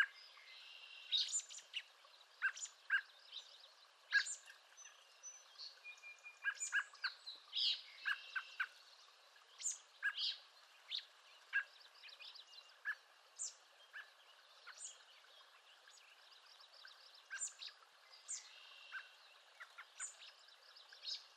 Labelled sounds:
American Robin (Turdus migratorius)